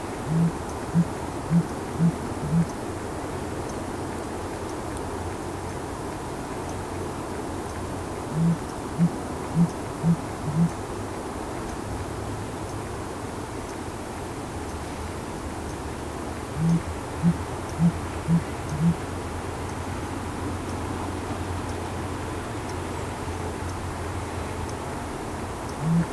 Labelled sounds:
Sooty Grouse (Dendragapus fuliginosus)
- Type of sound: song
- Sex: male
- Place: Whistler, Squamish-Lillooet, British Columbia, Canada
- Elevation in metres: 700
- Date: 2019-06-16 17:30
- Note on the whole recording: Recorded using Huawei P1 and RecForge. Amplified to peak volume of -3dB in Audacity. I could hear the male "singing" from a path. I scrambled up the hill and was able to see him walking back and forth on his patch